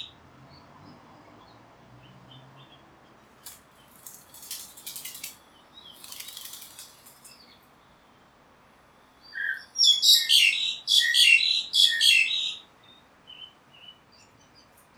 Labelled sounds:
Black-collared Starling (Gracupica nigricollis)
- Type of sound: song